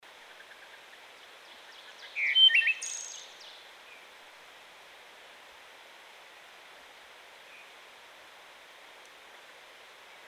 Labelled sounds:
Wood Thrush (Hylocichla mustelina)
- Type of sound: song
- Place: Jockey Hollow, Harding Township (near Morristown), Morris County, New Jersey, United States
- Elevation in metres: 170
- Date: 2000-05-16 09:30